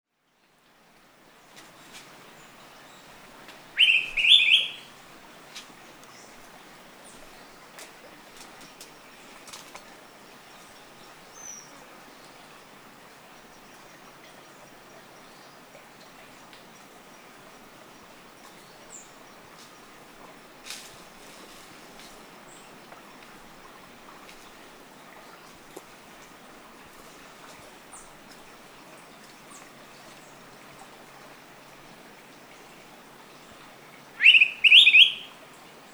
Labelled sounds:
Araripe Manakin (Antilophia bokermanni)
- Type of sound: canto e chamado
- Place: Arajara Park, Barbalha-CE, Ceará, Brazil
- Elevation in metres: 750
- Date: 2017-06-05 11:40
- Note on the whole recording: remarks:Macho adulto; habitat:Mata Ciliar; recorder:Sony PCM-M10; microphone:Sennheiser ME-066; volume setting:4.; weather:Ensolarado